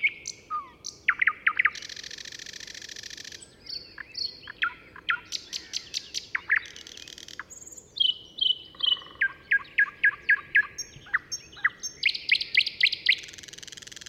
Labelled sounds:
Thrush Nightingale (Luscinia luscinia)
- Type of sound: song